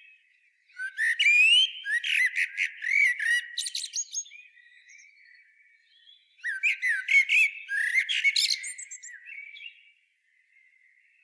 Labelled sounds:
Common Blackbird (Turdus merula)
- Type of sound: song